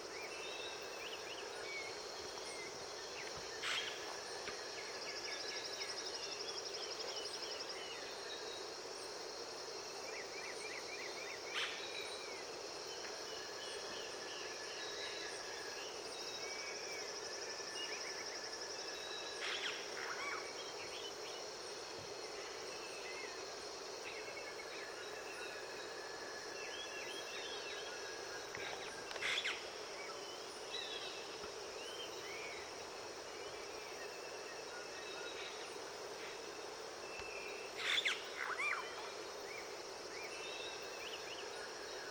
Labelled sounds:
Yellow-rumped Cacique (Cacicus cela)
- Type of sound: song